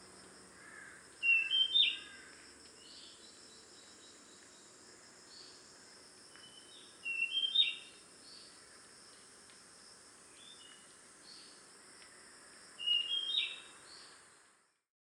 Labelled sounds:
Ryukyu Flycatcher (Ficedula owstoni)
- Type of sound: song